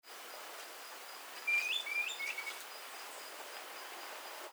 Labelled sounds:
Brown-billed Scythebill (Campylorhamphus pusillus)
- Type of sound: call
- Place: RNA Arrierito Antioqueño, Anorí, Antioquia, Colombia
- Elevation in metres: 1500
- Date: 2017-01-23 09:10